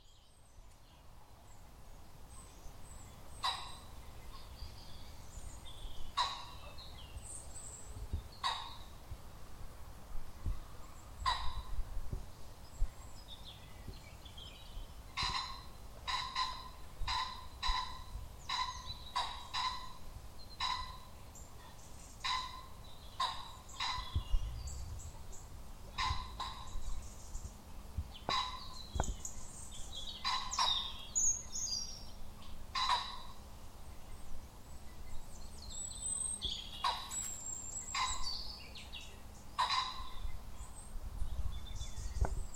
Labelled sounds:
Common Pheasant (Phasianus colchicus)
- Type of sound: call, flight call
- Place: Ozzano dell'Emilia, Città Metropolitana di Bologna, Emilia-Romagna, Italy
- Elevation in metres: 110
- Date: 2016-02-08 17:30